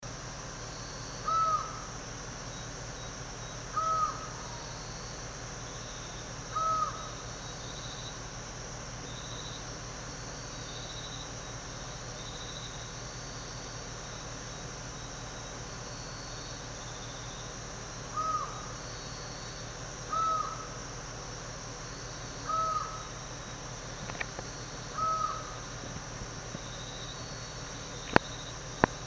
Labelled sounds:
Laughing Falcon (Herpetotheres cachinnans)
- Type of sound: call
- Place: Río Santiago Nature Resort, Masica, Atlántida, Honduras
- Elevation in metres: 160
- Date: 2015-10-21 05:30